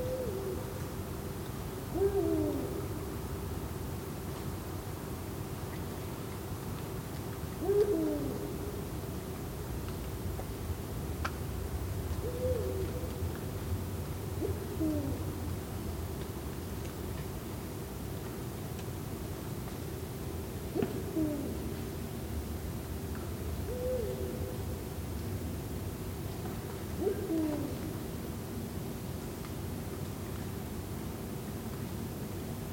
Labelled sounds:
Eurasian Eagle-Owl (Bubo bubo)
- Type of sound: song